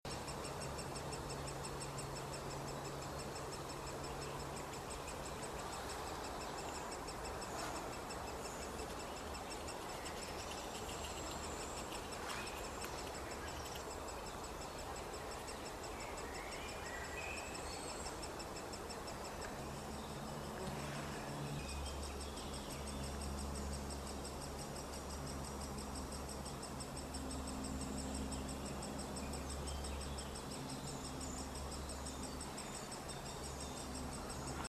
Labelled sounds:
Lesser Spotted Woodpecker (Dryobates minor)
- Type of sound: call
- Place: Heiligenberg (Heidelberg), Karlsruhe, Baden-Württemberg, Germany
- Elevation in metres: 440
- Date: 2019-05-23 09:10